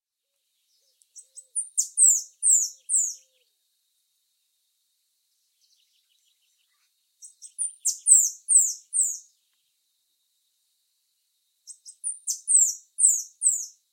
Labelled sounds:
Saffron-billed Sparrow (Arremon flavirostris)
- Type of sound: song
- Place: Eldorado, Mato Grosso do Sul state, Brazil
- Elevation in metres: 340
- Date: 2012-07-11 07:14